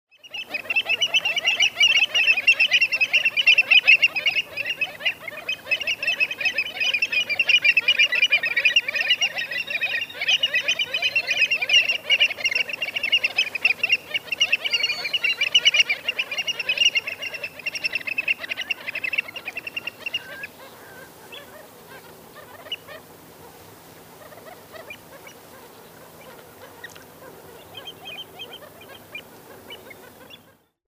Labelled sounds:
American Avocet (Recurvirostra americana)
- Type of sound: call
- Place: Cheyenne Bottoms, Barton County, Kansas, United States
- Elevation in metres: 550
- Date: 2015-05-24 13:50
- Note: four interacting after two pairs got too close, feeding in shallow water